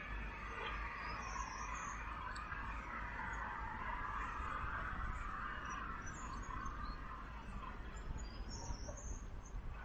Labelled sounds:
Short-toed Treecreeper (Certhia brachydactyla)
- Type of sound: song
- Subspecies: brachydactyla
- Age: adult
- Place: Gmina Kęty (near Kęty), Powiat oświęcimski, Małopolskie, Poland
- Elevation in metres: 280
- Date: 2021-05-10 12:00
- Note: recording made by the road. Two birds coming with food into a hole in a tree, one of them sometimes singing. Habitat: city park